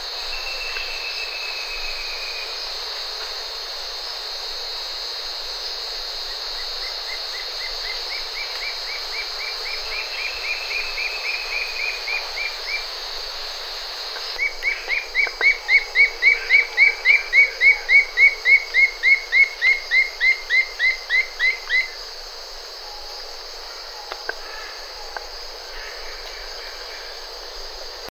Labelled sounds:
Rufous-capped Nunlet (Nonnula ruficapilla)
- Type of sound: canto